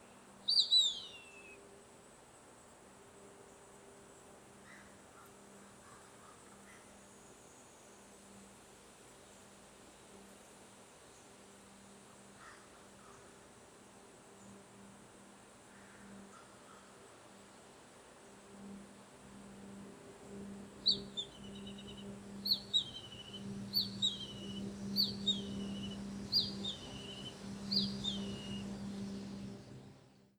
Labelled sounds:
Mississippi Kite (Ictinia mississippiensis)
- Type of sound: call